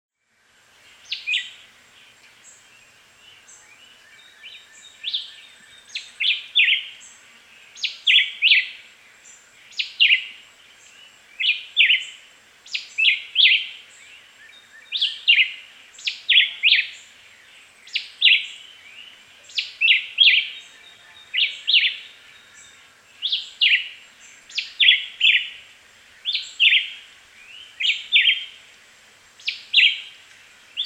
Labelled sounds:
Black-whiskered Vireo (Vireo altiloquus)
- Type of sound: song
- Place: National Key Deer Refuge, No Name Key, Monroe Co., Florida, United States
- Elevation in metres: 0
- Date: 2014-07-05 10:44